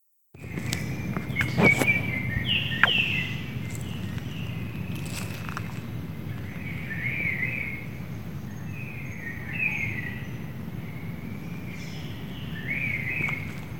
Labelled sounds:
Philippine Bulbul (Hypsipetes philippinus)
- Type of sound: song
- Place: Mount Makiling, Luzon, Philippines
- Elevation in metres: 1000
- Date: 2016-02-23 05:00
- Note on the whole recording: No significant modification in the recording